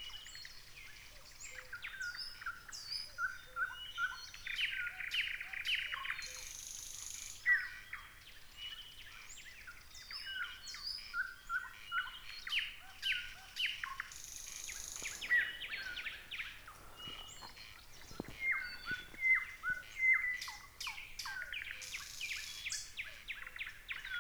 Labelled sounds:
Thrush Nightingale (Luscinia luscinia)
- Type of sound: song